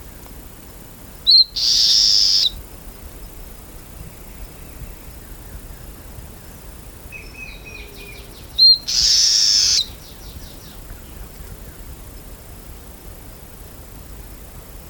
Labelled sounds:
Ochre-rumped Antbird (Drymophila ochropyga)
- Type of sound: song